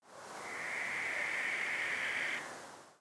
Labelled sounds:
Western Barn Owl (Tyto alba)
- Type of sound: flight call
- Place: Yumurtalık Lagünleri Milli Parkı (Halep çamı ormanı), Adana, Turkey
- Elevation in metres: 0
- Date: 2020-12-27 18:05